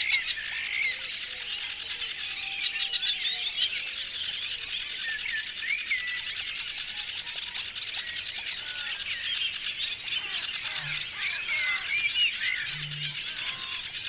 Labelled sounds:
Sedge Warbler (Acrocephalus schoenobaenus)